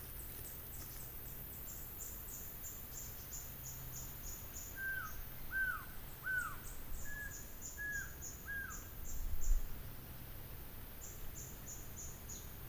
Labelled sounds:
Black-throated Trogon (Trogon rufus)
- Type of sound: song